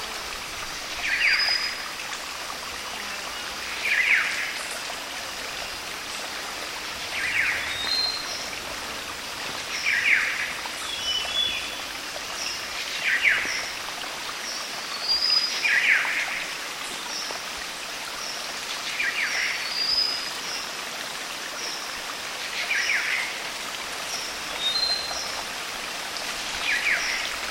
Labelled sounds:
Malia (Malia grata)
- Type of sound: call
- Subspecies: stresemanni
- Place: Lore Lindu National Park, Sulawesi, Indonesia
- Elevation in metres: 1900
- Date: 2013-09-28 10:30